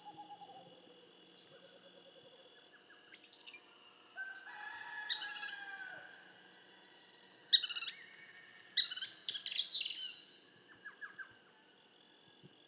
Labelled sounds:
Thick-billed Kingbird (Tyrannus crassirostris)
- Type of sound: dawn song